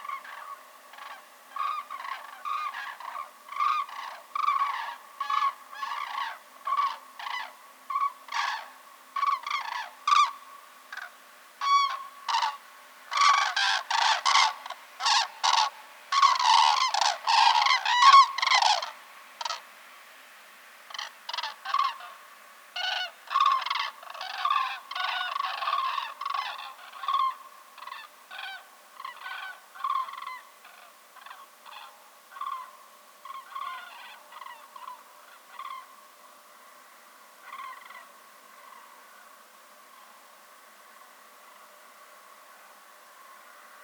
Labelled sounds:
Common Crane (Grus grus)